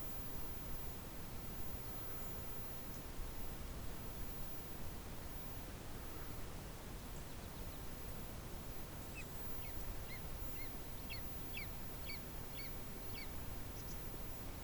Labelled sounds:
Lesser Spotted Eagle (Clanga pomarina)
- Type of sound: begging call